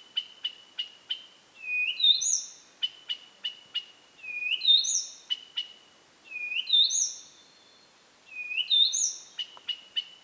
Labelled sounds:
Blyth's Reed Warbler (Acrocephalus dumetorum)
- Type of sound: song